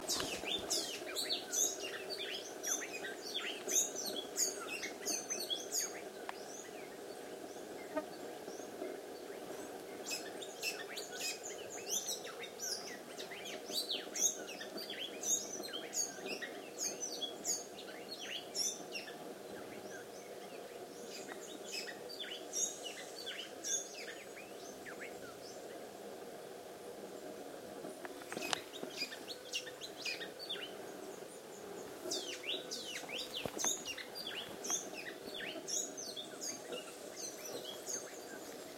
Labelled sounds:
Black-chested Mountain Tanager (Cnemathraupis eximia)
- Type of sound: song
- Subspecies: chloronota
- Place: Yanacocha reserve, Pichincha, Ecuador
- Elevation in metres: 3400
- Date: 2011-11-02 12:00